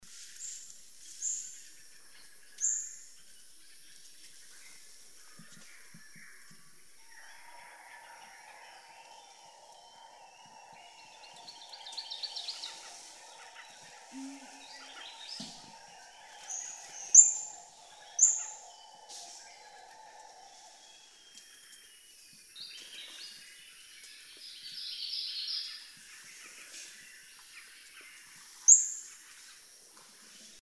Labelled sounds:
Shining-blue Kingfisher (Alcedo quadribrachys)
- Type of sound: flight call
- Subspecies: guentheri
- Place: Kalwelwa (main forst), Northwestern Province, Zambia
- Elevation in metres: 1400
- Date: 2021-12-13